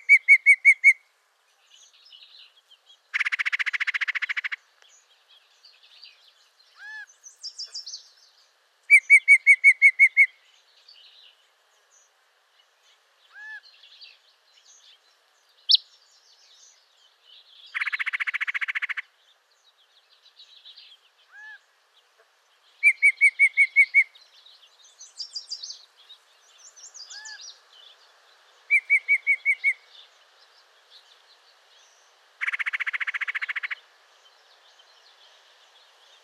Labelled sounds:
Yellow-breasted Chat (Icteria virens)
- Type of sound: song